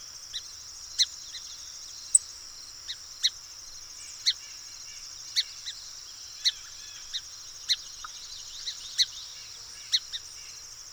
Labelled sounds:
Song Sparrow (Melospiza melodia)
- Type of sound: alarm call